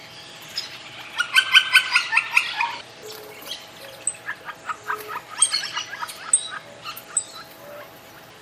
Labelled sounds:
Green-barred Woodpecker (Colaptes melanochloros)
- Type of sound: song
- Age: adult
- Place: Reserva do Setor Sítio de Recreio Caraíbas-Goiânia, Goiás, Brazil
- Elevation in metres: 750
- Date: 2019-12-20 6:46